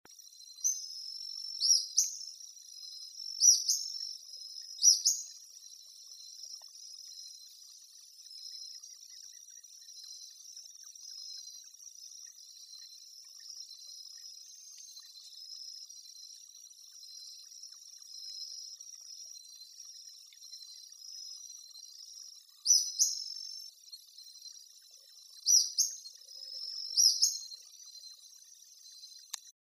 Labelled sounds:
Yellow-olive Flatbill (Tolmomyias sulphurescens)
- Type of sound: song
- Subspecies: mixtus
- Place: Mata da Ozara, São Sebastião do Tocantins, Tocantins, Brazil
- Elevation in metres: 110
- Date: 2014-06-21 06:30